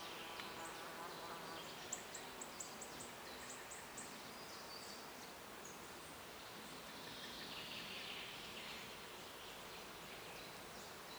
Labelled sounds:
Wood Warbler (Phylloscopus sibilatrix)
- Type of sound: song